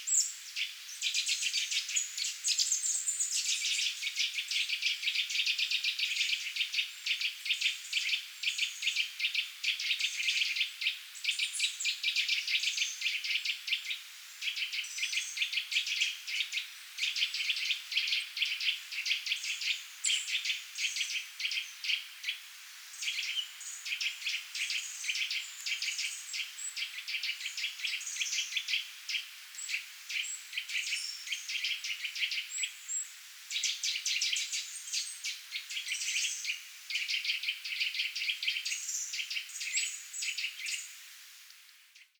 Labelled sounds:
Eurasian Nuthatch (Sitta europaea)
- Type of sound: alarm call